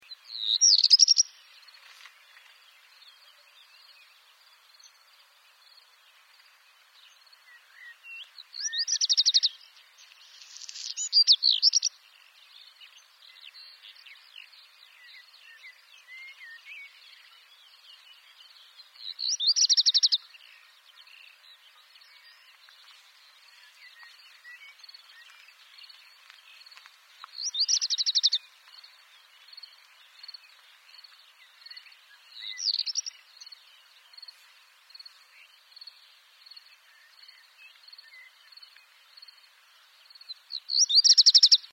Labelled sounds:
Black Redstart (Phoenicurus ochruros)
- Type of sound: song
- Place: Saneja, La Cerdanya, Catalonia, Spain
- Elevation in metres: 1200
- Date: 2013-06-30 07:53